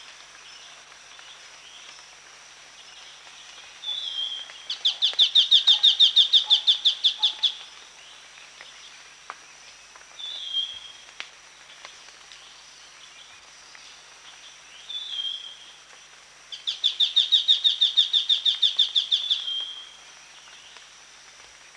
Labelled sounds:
Scaly-crowned Babbler (Malacopteron cinereum)
- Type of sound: song